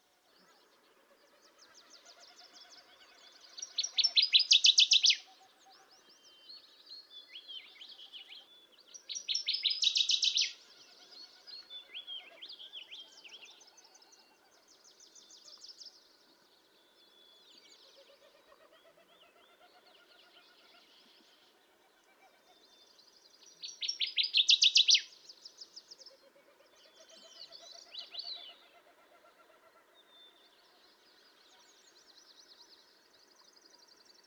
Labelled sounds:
Northern Waterthrush (Parkesia noveboracensis)
- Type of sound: song